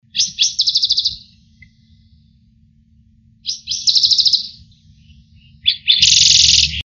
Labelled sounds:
Spotted Towhee (Pipilo maculatus)
- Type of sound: song
- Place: Cerro el Potosi, Galeana, Nuevo León, Mexico
- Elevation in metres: 3400
- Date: 2007-08-11 11:00